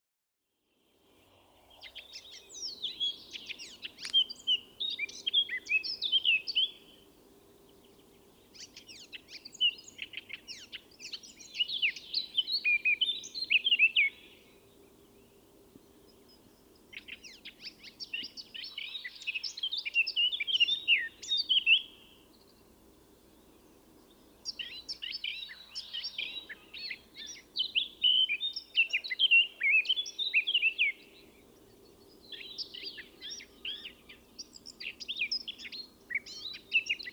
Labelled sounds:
Eurasian Blackcap (Sylvia atricapilla)
- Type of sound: song
- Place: Nes, Ringsaker, County of Hedmark, Norway
- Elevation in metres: 260
- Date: 2018-05-25 07:45
- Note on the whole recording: Mimicry of Icterine Warbler